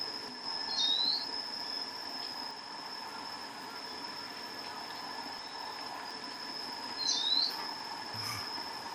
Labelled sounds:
Forest Elaenia (Myiopagis gaimardii)
- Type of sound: call, song
- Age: adult
- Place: Sinop, Cascalheiras - Mato Grosso, Brazil
- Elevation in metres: 340
- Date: 2022-09-19 8:24
- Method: in the hand